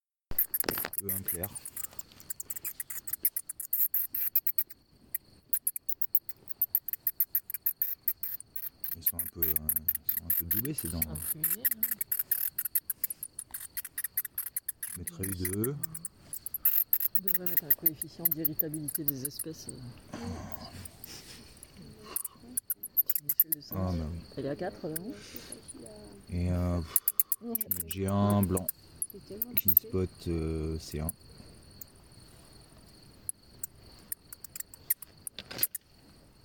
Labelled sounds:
Leisler's Noctule (Nyctalus leisleri)
- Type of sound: distress call
- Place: Arrondissement de Saint-Jean-de-Maurienne (near Montsapey), Savoie, Auvergne-Rhône-Alpes, France
- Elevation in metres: 1300
- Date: 2023-07-10 00:30
- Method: in the hand